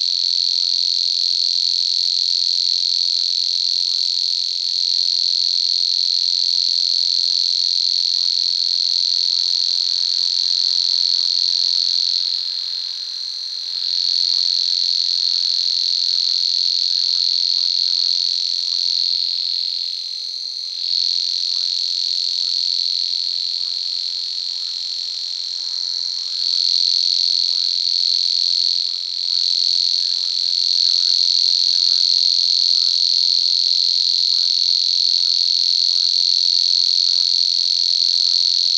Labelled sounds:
Savi's Warbler (Locustella luscinioides)
- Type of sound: song